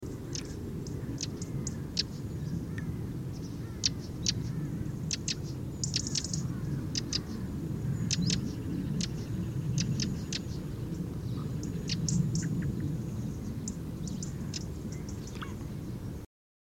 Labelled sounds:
Eurasian Wren (Troglodytes troglodytes)
- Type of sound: alarm call
- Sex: male
- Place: Versailleux, Ain, Auvergne-Rhône-Alpes, France
- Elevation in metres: 280
- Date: 2018-11-03 18:00